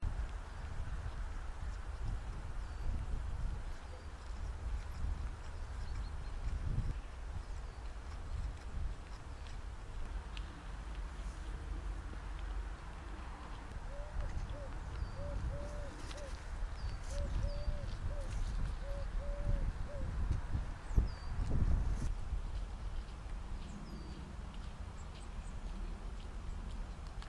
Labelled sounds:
Coal Tit (Periparus ater)
- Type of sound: call
- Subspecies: ater
- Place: Gmina Kęty (near Kęty), Powiat oświęcimski, Małopolskie, Poland
- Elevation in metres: 280
- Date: 2022-01-26 14:45
- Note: in a flock of Parus major